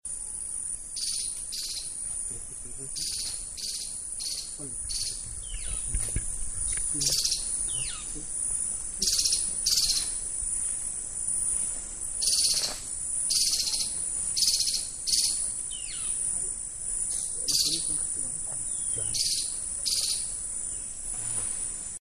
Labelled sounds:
Spot-winged Antbird (Myrmelastes leucostigma)
- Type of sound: alarm call
- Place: Orellana, Ecuador
- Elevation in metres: 240
- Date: 2012-12-20 16:30